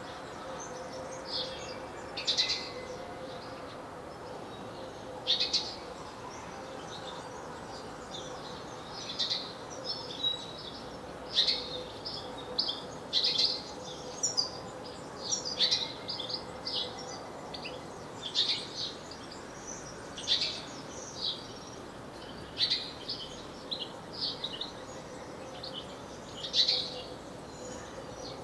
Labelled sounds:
House Sparrow (Passer domesticus)
- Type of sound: call